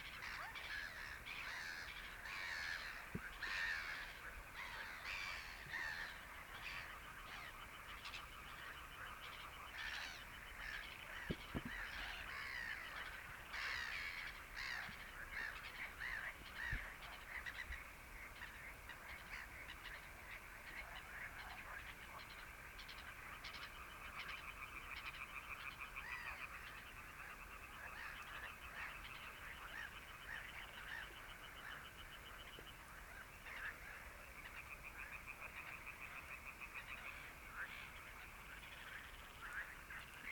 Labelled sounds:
Black-headed Gull (Chroicocephalus ridibundus)
- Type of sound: call